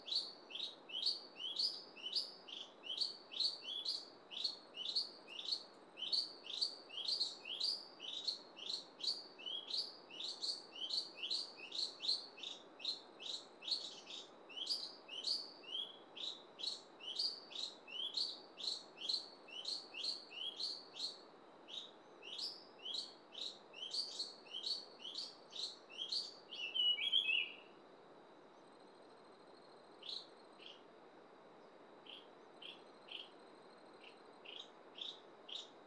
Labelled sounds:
Dusky Fulvetta (Schoeniparus brunneus)
- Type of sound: call, song
- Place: Fuxing District, Hsinchu County, Taoyuan City, Taiwan
- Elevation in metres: 700
- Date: 2018-05-13 06:00
- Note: 剛開始以為是小彎嘴,但音質比較尖銳,後來有一聲頭烏線典型的叫聲,因此覺得整段叫聲都是頭烏線